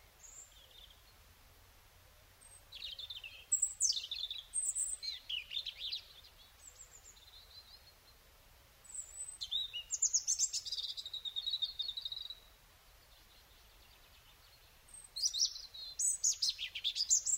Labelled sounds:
European Robin (Erithacus rubecula)
- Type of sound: song